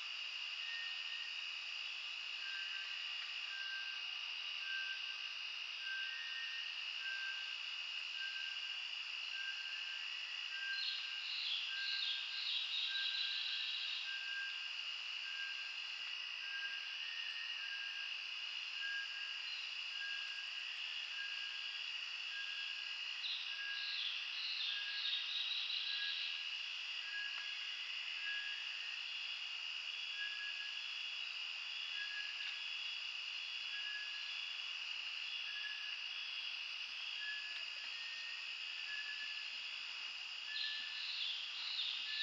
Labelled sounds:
Variegated Tinamou (Crypturellus variegatus)
- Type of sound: call, dawn song, song
- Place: Extrema, Bolivia
- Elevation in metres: 260
- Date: 2022-09-23 18:43
- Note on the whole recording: Natural call, we did not see the bird, so we are not sure about ID. In heavily logged terra firme / riverine forest close at small stream